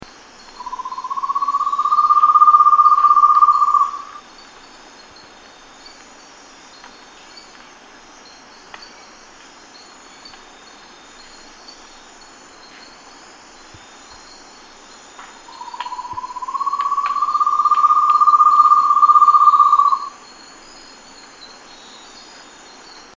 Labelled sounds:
Buff-fronted Owl (Aegolius harrisii)
- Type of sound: canto
- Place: Hotel Remanso, Guaramiranga-CE, Ceará, Brazil
- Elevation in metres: 850
- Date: 2016-11-29 19:40
- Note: habitat:Mata Úmida; recorder:Sony PCM-M10; microphone:Sennheiser ME-066; volume setting:7.; weather:Estrelado